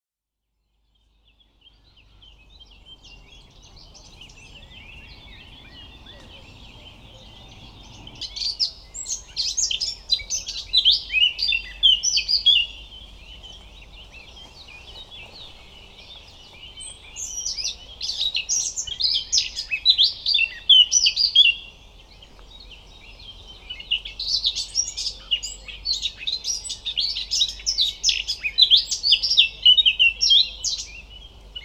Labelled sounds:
Eurasian Blackcap (Sylvia atricapilla)
- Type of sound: song
- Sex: male
- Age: adult
- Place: Puegnago sul Garda (near Puegnago del Garda), Provincia di Brescia, Lombardia, Italy
- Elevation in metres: 280
- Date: 2021-05-30 10:29